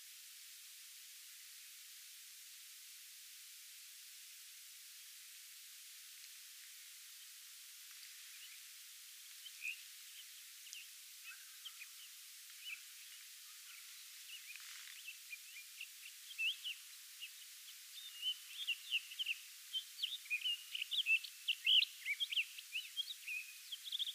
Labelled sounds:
Townsend's Solitaire (Myadestes townsendi)
- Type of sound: flight song